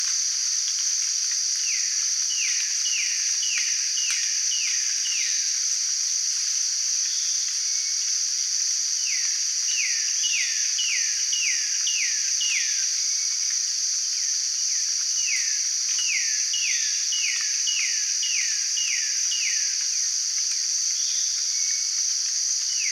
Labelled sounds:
Northern Cardinal (Cardinalis cardinalis)
- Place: Hendrix Habitat - Fairview, Williamson County, Tennessee, United States
- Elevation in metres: 260
- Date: 2020-08-14 05:30